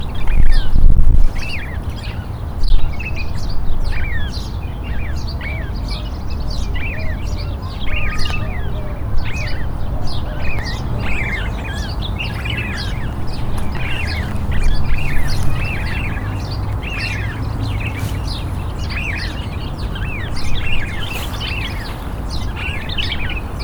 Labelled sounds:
Grey Hypocolius (Hypocolius ampelinus)
- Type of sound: call
- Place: Kuwait City, Green Island, Kuwait
- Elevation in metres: 10
- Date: 2017-01-04 12:00